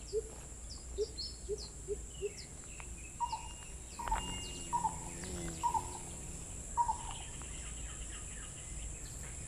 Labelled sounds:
Lesser Coucal (Centropus bengalensis)
- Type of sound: call
- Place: MJC Forest edge, Bahagian Kuching, Sarawak, Malaysia
- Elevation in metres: 10
- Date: 2018-05-30 08:28
- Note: BIrd was calling from dense grass. A curious insect was also present